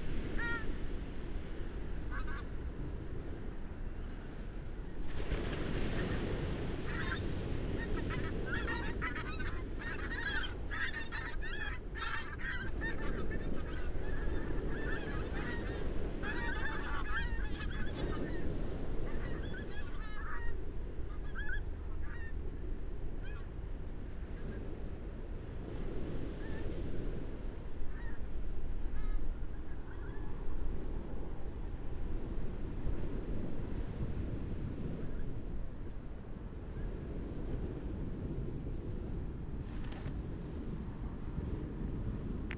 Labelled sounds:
Pink-footed Goose (Anser brachyrhynchus)